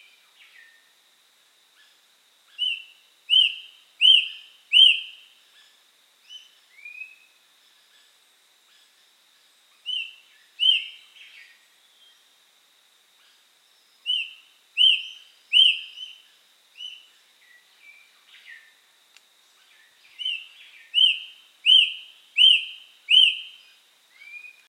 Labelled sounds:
Rusty-breasted Cuckoo (Cacomantis sepulcralis)
- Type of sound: song